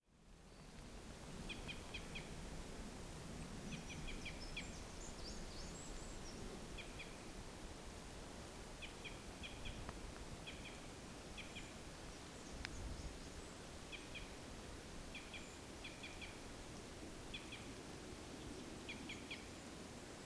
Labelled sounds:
Red Crossbill (Loxia curvirostra)
- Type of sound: call
- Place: Naturpark Stromberg-Heuchelberg, Baden-Württemberg, Germany
- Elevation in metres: 280
- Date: 2016-02-28
- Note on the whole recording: Cut 3 of 4. Type D